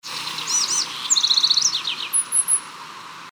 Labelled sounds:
House Wren (Troglodytes aedon)
- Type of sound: song
- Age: adult
- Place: Ñuñoa, Santiago, Región Metropolitana, Chile
- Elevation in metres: 550
- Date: 2020-08-30 18:00
- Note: Vocalización en proceso de cortejo